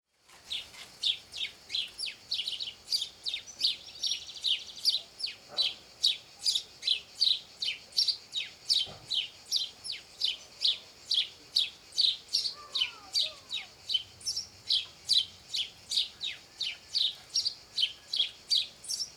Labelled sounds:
House Sparrow (Passer domesticus)
- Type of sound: call
- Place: Cordes-sur-Ciel, Tarn, Occitanie, France
- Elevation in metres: 280
- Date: 2022-07-23 15:30